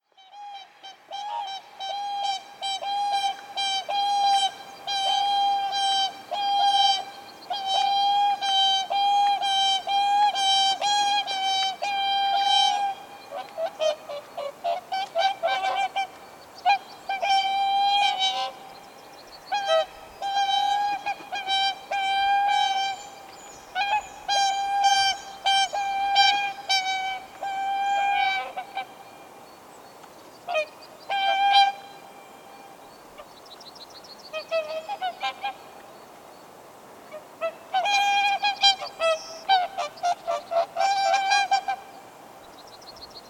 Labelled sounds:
Whooper Swan (Cygnus cygnus)
- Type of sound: call
- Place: Östersundom, Helsinki, Uusimaa, Finland
- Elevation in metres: 0
- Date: 2020-03-12 9:15
- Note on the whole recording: Two pairs greeting each other as the other pair landed. Flooding fields on migration